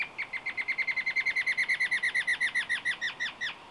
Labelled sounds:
Straight-billed Woodcreeper (Dendroplex picus)
- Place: Taratara, Venezuela
- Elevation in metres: 40
- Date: 2020-05-18 09:00